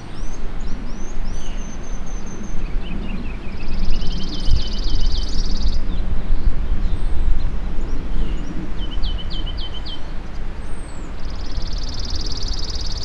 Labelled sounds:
Ruby-crowned Kinglet (Corthylio calendula)
- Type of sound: song